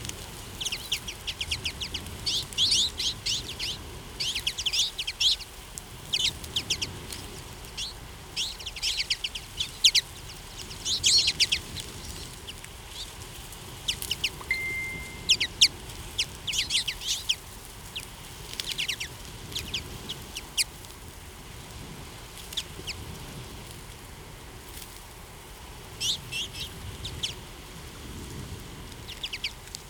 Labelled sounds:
Twite (Linaria flavirostris)
- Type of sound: call